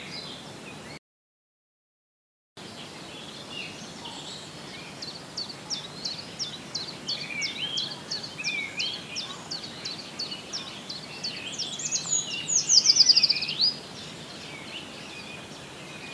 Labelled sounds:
Eurasian Treecreeper (Certhia familiaris)
- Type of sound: song